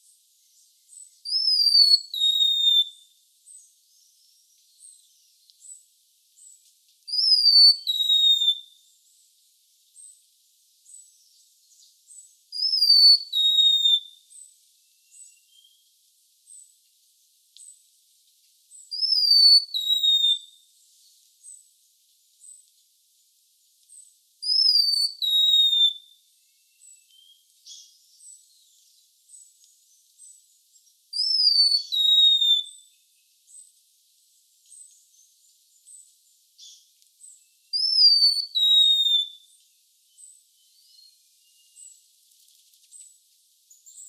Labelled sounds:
Buff-breasted Mountain Tanager (Dubusia taeniata)
- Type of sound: song
- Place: Reserva Tapichalaca, Valladolid, Zamora-Chinchipe, Ecuador
- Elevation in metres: 2500
- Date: 2014-12-23 07:00